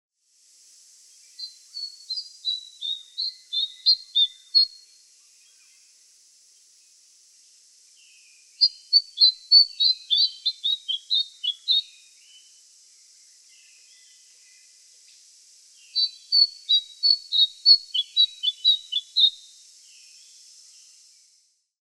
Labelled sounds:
Andaman Bulbul (Brachypodius fuscoflavescens)
- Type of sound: song
- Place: Kalatang, South Andaman County, Andaman and Nicobar Islands, India
- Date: 2017-04-22 8:00